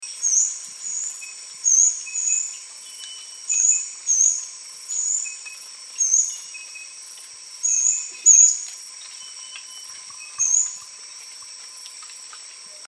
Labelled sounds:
White-bellied Kingfisher (Corythornis leucogaster)
- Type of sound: call
- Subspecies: bowdleri
- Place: Ankasa NR, Ghana
- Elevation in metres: 100
- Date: 2016-04-11